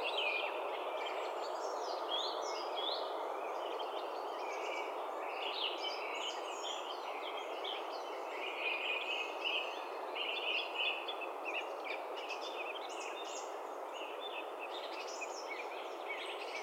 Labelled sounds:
Song Thrush (Turdus philomelos)
- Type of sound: song